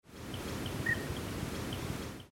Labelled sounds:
Yellow-billed Pintail (Anas georgica)
- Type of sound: call
- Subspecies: spinicauda
- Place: Azuay: Laguna Illincocha, Cajas plateau, Ecuador
- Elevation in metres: 3900
- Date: 1991-02-28